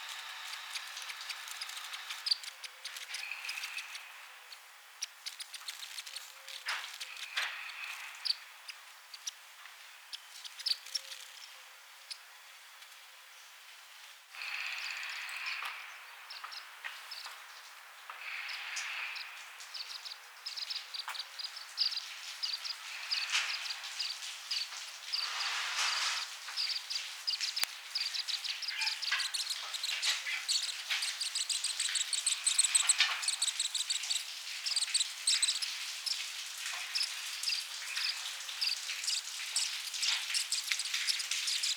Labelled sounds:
Indian Silverbill (Euodice malabarica)